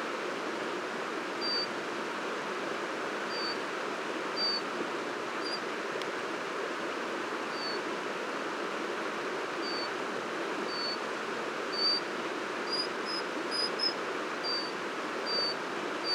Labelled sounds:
Plumbeous Water Redstart (Phoenicurus fuliginosus)
- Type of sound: call